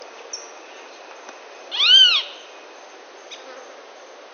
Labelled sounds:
Green-backed Woodpecker (Campethera cailliautii)
- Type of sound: call
- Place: Mbatamila, Mecula, Niassa, Mozambique
- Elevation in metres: 480
- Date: 2016-12-09 15:34
- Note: The bird only gave one squeak call, usually they give at least three in a row